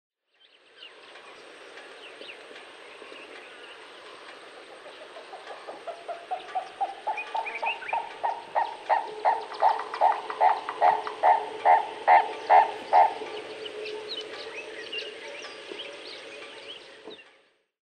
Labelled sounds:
Purple-crested Turaco (Gallirex porphyreolophus)
- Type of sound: song
- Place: Punda Maria area, Kruger National Park, Limpopo, South Africa
- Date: 2013-02-07 07:00